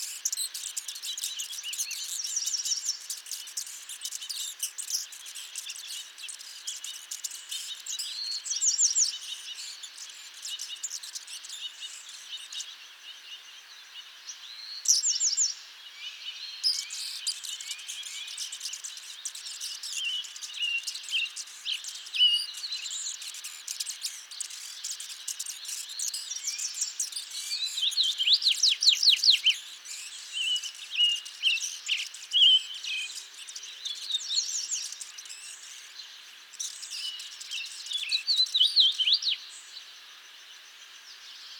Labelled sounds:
Sparkling-tailed Woodstar (Tilmatura dupontii)
- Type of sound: song, subsong
- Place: Miguel Hidalgo (near Ciudad de México), Ciudad de México, Mexico
- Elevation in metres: 2300
- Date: 2023-06-15 09:07